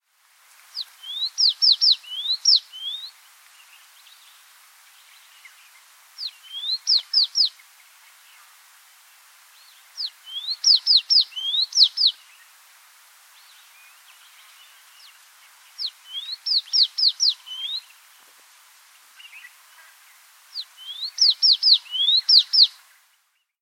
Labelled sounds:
Golden-breasted Bunting (Emberiza flaviventris)
- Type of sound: song
- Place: Port Alfred, Western District, Eastern Cape, South Africa
- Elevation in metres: 0
- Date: 2018-04-22 15:00
- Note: Singing from top of a burnt tree in fairly open coastal bush